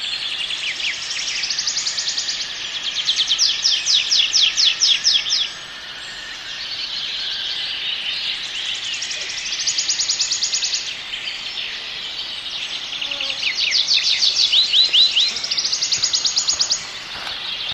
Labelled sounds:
Wood Warbler (Phylloscopus sibilatrix)